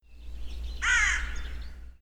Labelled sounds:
Carrion Crow (Corvus corone)
- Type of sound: call
- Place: Salvezines, Aude, Occitanie, France
- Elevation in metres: 1100
- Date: 2021-02-20 17:20